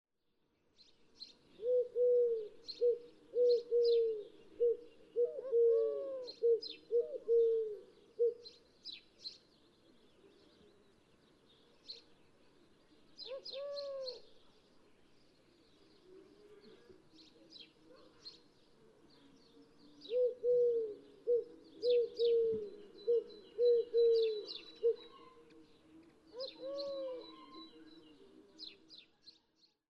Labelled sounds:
Eurasian Collared Dove (Streptopelia decaocto)
- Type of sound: song
- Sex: female, male
- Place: Bokiny, Podlaskie Voivodeship, Poland
- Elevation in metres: 120
- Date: 2016-05-08 17:00
- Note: habitat: rural area behaviour: pair of birds near the nest, male singing, female responding